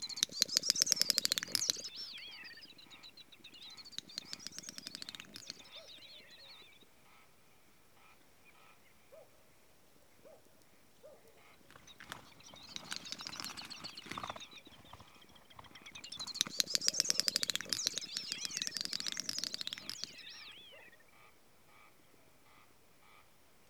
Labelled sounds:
Great Snipe (Gallinago media)